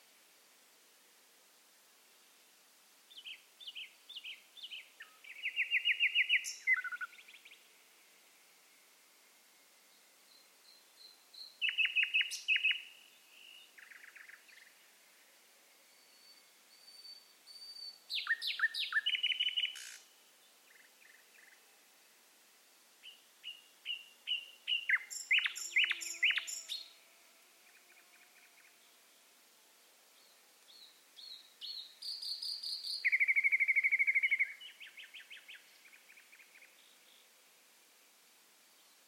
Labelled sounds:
Common Nightingale (Luscinia megarhynchos)
- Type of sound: song